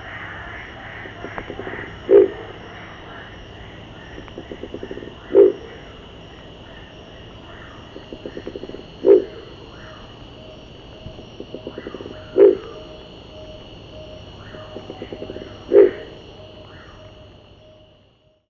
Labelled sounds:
Crested Owl (Lophostrix cristata)
- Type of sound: song